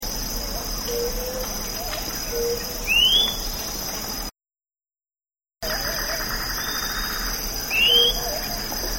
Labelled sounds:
Fuscous Flycatcher (Cnemotriccus fuscatus)
- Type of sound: whistles
- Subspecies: bimaculatus
- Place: Pampa de San Lorenzo, Riberalta, Beni, Bolivia
- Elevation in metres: 140
- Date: 1995-06-13 8:15
- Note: Certainty: 99%. Consists of two parts, which were separated by 35 seconds on the original recording. Forest edge